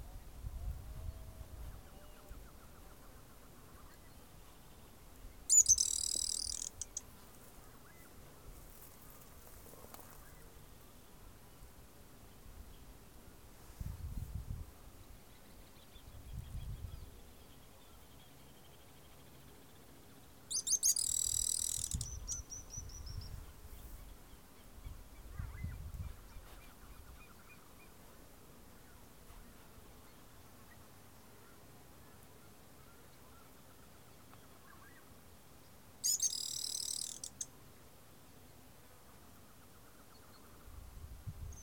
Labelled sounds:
Tufted Tit-Spinetail (Leptasthenura platensis)
- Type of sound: song